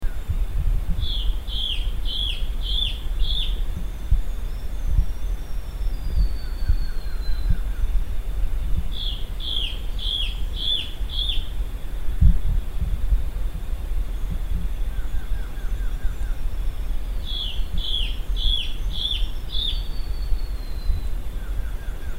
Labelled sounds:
Black-billed Scythebill (Campylorhamphus falcularius)
- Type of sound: call
- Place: Monte Alegre, Telêmaco Borba, Paraná, Brazil
- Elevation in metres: 850
- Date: 2011-10-14 06:00
- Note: FNJV 29429 - Casa da Floresta